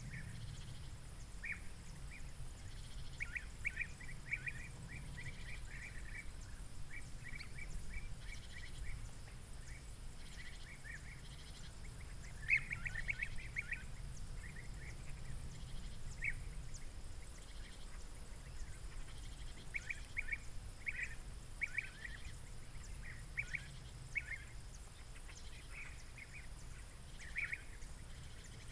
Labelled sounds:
European Bee-eater (Merops apiaster)